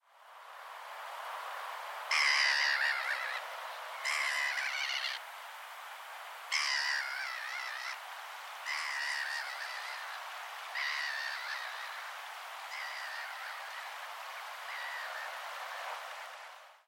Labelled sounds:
Black-headed Gull (Chroicocephalus ridibundus)
- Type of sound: call
- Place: Nanpu sea wall, Tangshan, Hebei, China
- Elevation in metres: 0
- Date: 2013-04-23 12:30
- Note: Bird with food (calling) chased by 2 other Black-headed Gull